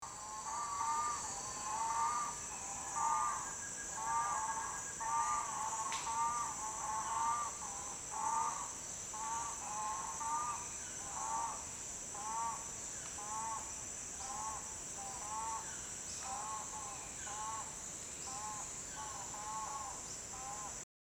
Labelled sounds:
Broad-billed Motmot (Electron platyrhynchum)
- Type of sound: call
- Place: Pipeline road - begin, Panama
- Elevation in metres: 70
- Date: 2013-04-24 09:15
- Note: several birds calling from the canopy of a big tree